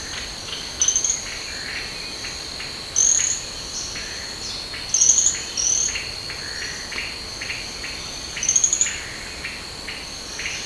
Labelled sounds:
Placid Greenbul (Phyllastrephus placidus)
- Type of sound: call
- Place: Nyumbanitu, Udzungwa Mts, Iringa Region, Tanzania
- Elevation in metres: 1720
- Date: 1992-03-23 06:23
- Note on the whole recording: A number of insects and amphibians can be heard also